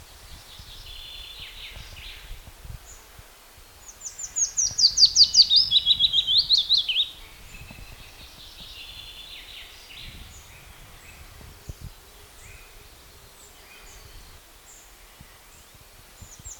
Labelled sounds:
Willow Warbler (Phylloscopus trochilus)
- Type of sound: song
- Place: Katthammarsvik, Gotland, Gotlands län, Sweden
- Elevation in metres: 0
- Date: 2018-05-21 07:30